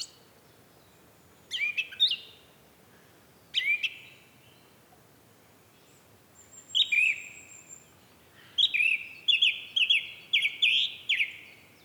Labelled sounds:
Song Thrush (Turdus philomelos)
- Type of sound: song